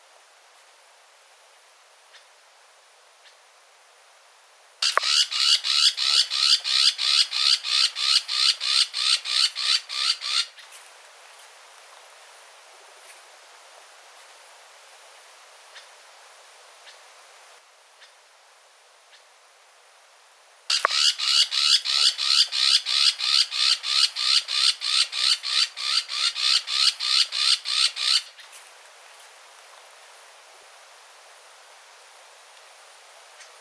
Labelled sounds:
Red-capped Coua (Coua ruficeps)
- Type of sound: call
- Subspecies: olivaceiceps
- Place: La Table National Park, Madagascar
- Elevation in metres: 140
- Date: 2018-05-24 10:00
- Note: Two individuals in mid-morning at La Table arboretum